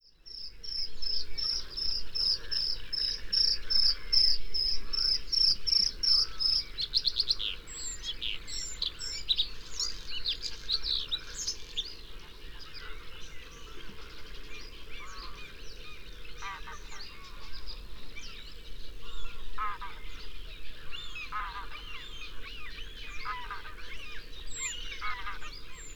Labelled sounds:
Bluethroat (Luscinia svecica)
- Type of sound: song
- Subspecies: cyanecula
- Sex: male
- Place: Sundet, Faaborg-Midtfyn Municipality, Region of Southern Denmark, Denmark
- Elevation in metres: 0
- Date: 2018-05-24 05:00